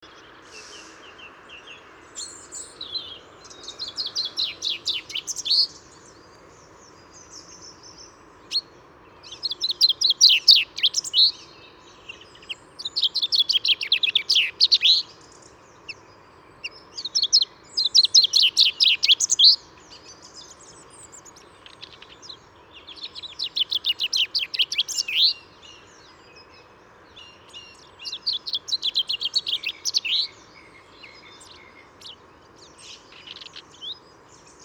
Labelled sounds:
Common Chaffinch (Fringilla coelebs)
- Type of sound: song
- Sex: male
- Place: Bois de Vincennes, Paris, Île-de-France, France
- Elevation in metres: 60
- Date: 2020-02-14 08:00
- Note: séduction songs